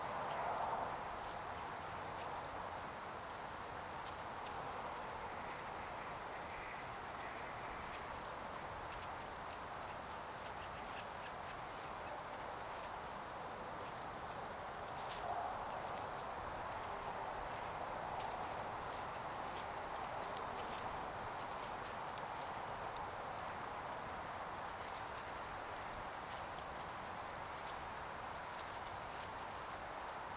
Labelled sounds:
Carolina Chickadee (Poecile carolinensis)
- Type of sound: call
- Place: Valley Forge National Historical Park, Montgomery County, Pennsylvania, United States
- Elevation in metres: 60
- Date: 2017-01-16 14:37